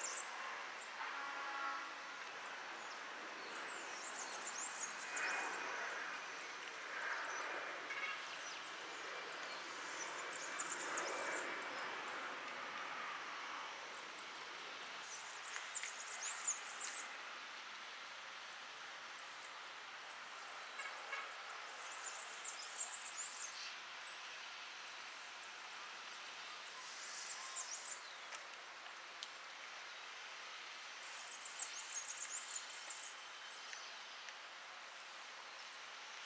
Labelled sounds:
Blue-grey Tanager (Thraupis episcopus)
- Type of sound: song